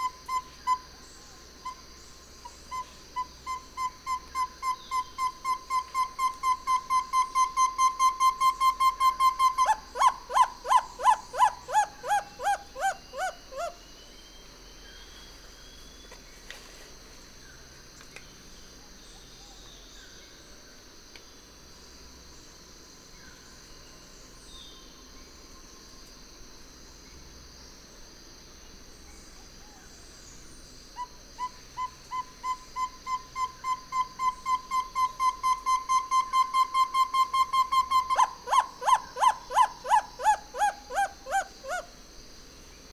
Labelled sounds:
Short-tailed Antthrush (Chamaeza campanisona)
- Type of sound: song